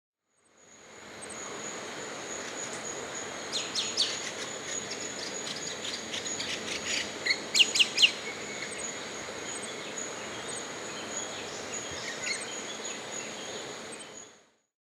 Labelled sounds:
Brown-backed Honeyeater (Ramsayornis modestus)
- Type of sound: call
- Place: Russell River NP, Queensland, Australia
- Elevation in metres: 10
- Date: 2020-01-21 07:30